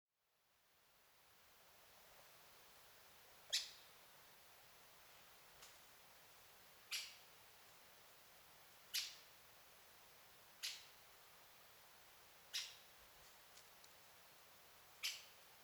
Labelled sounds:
Great Spotted Woodpecker (Dendrocopos major)
- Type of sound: call, drumming
- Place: Córdoba (near Santa María de Trassierra), Córdoba, Andalucía, Spain
- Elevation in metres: 550
- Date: 2018-01-08